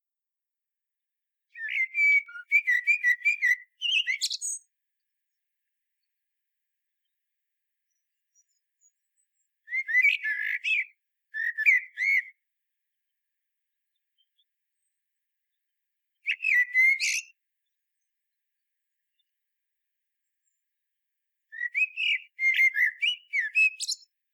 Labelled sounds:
Common Blackbird (Turdus merula)
- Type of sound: song
- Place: Essen-Werden, Ruhrgebiet, Nordrhein-Westfalen, Germany
- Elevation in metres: 80
- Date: 2017-02-25 06:00